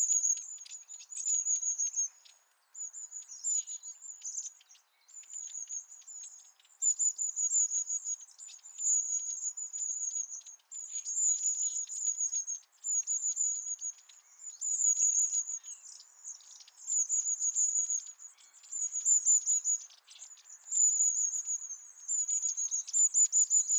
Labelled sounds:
Long-tailed Tit (Aegithalos caudatus)
- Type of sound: call